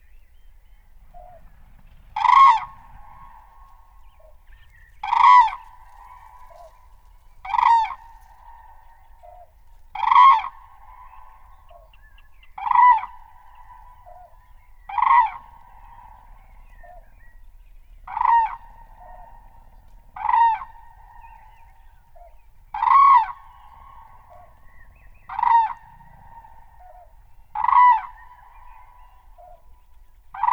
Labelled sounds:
Common Crane (Grus grus)